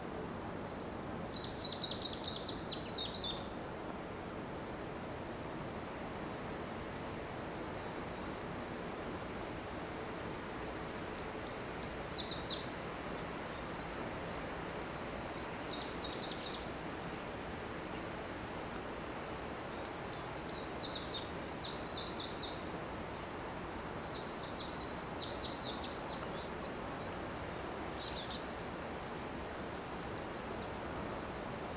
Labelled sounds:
Greenish Warbler (Phylloscopus trochiloides)
- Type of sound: song